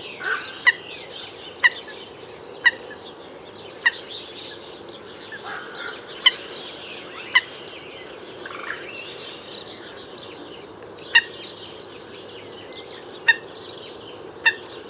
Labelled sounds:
Eurasian Coot (Fulica atra)
- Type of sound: call